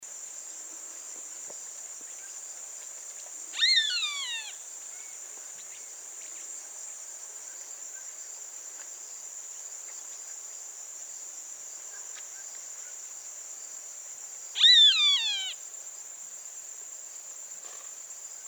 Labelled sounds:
Roadside Hawk (Rupornis magnirostris)
- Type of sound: song
- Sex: male
- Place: Humaitá, AM. Sítio Boa Fé, Brazil
- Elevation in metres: 60
- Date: 2003-03-31 10:09
- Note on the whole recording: open marshy area in terra firme forest